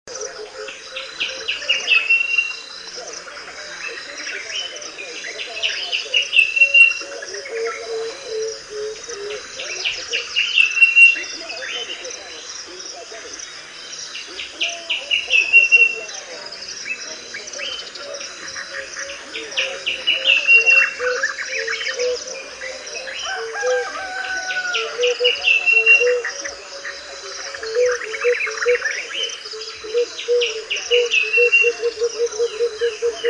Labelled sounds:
Puvel's Illadopsis (Illadopsis puveli)
- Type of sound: song
- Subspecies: puveli
- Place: feeder road to Sushen Forest, Ghana
- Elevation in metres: 135
- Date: 2016-01-17 06:14